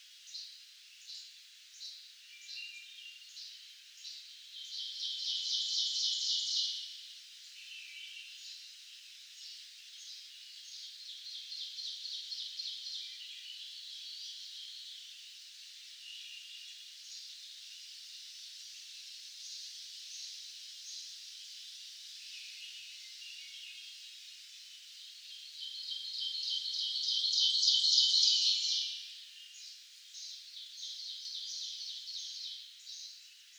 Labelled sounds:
Ovenbird (Seiurus aurocapilla)
- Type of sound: song